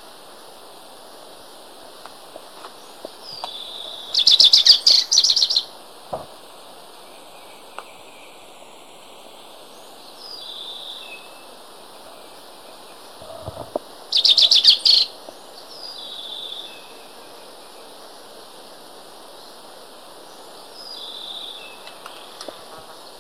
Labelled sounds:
Rufous-crowned Sparrow (Aimophila ruficeps)
- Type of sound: song